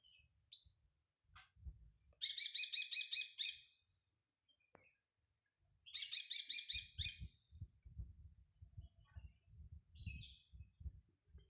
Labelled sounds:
Common Kestrel (Falco tinnunculus)
- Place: Kasaragod, Kasaragod, Kerala, India
- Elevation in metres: 30
- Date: 2020-12-21 02:00